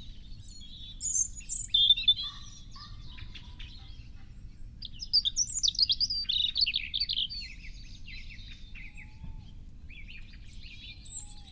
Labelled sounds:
European Robin (Erithacus rubecula)
- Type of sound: song